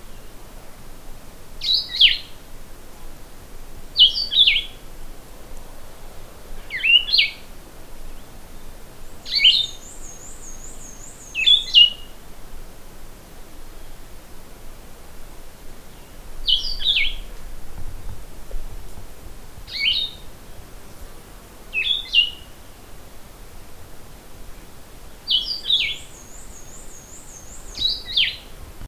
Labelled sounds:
Blue-headed Vireo (Vireo solitarius)
- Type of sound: song